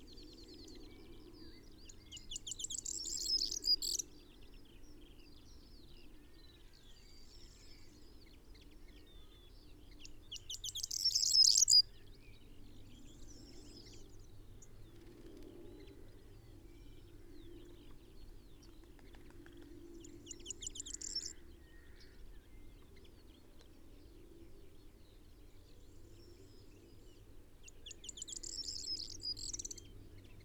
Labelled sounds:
Corn Bunting (Emberiza calandra)
- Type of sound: song